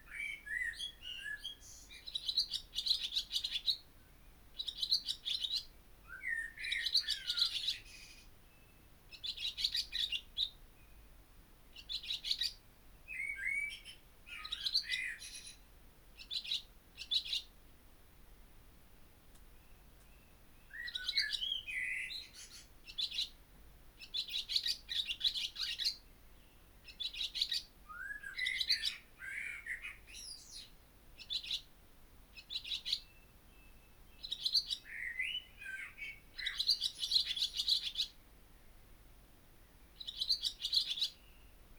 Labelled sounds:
Barn Swallow (Hirundo rustica)
- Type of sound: song